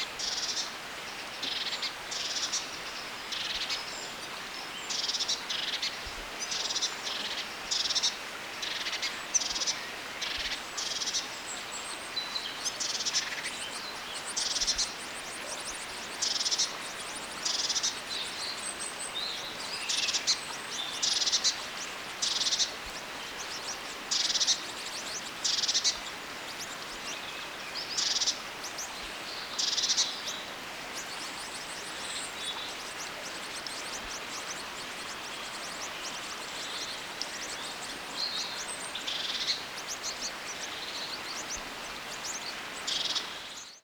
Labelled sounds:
African Blue Tit (Cyanistes teneriffae)